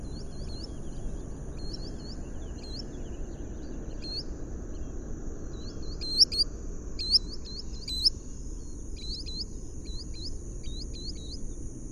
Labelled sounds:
Solitary Sandpiper (Tringa solitaria)
- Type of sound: flight call
- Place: Minatitlan, refineria de SAnta Alejandrina, Veracruz, Mexico
- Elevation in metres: 40
- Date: 2015-07-17 08:00
- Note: two bird flying together